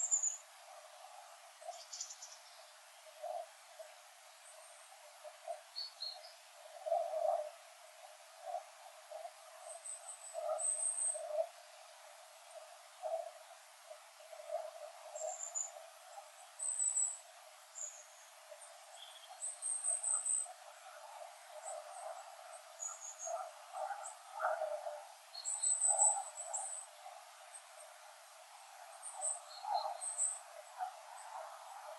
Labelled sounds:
Goldcrest (Regulus regulus)
- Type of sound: call